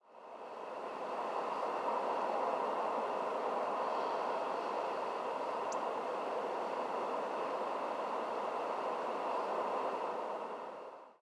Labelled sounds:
Hawfinch (Coccothraustes coccothraustes)
- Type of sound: nocturnal flight call
- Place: Landsort, Nynäshamn Municipality, Stockholms län, Sweden
- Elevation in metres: 10
- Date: 2024-03-14 20:30